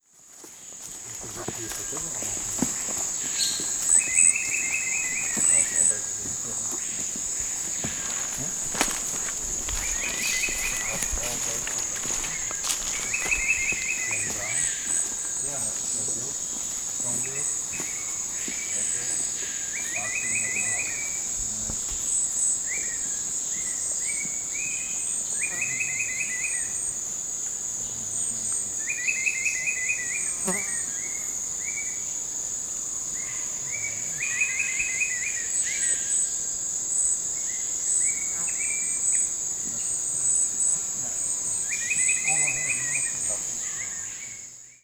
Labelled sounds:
Bright-rumped Attila (Attila spadiceus)
- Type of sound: song
- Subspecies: spadiceus
- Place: Fredberg proper approach trail, Sipaliwini, Suriname
- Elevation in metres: 130
- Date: 2023-03-01 09:00